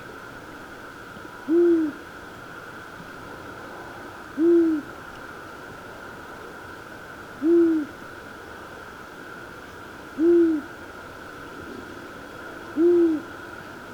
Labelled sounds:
Long-eared Owl (Asio otus)